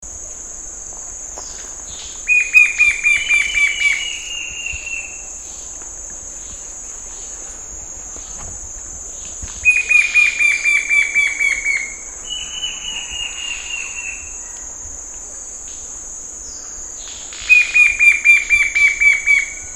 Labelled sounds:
Fringe-backed Fire-eye (Pyriglena atra)
- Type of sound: song
- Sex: female, male
- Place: São Sebastião do Passé, São Sebastião do Passé, Bahia, Brazil
- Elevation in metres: 160
- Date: 2015-11-01 08:30